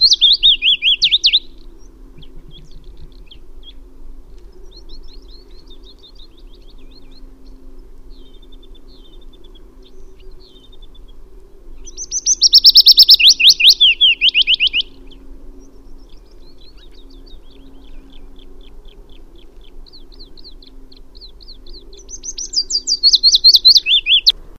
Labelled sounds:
Willow Warbler (Phylloscopus trochilus)
- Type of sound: song